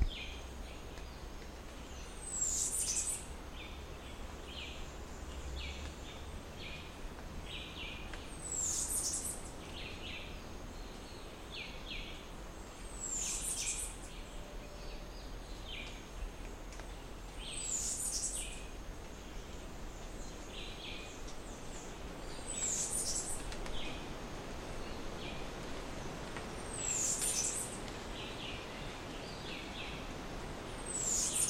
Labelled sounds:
Bananaquit (Coereba flaveola)
- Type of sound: song